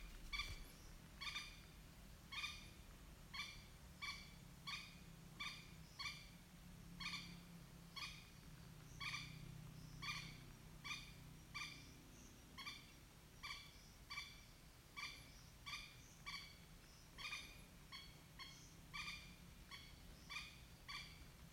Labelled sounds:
Black-headed Woodpecker (Picus erythropygius)
- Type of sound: call
- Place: Tambon Pang Mu, Amphoe Mueang Mae Hong Son, Chang Wat Mae Hong Son, Thailand
- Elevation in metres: 200
- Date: 2020-12-03 18:00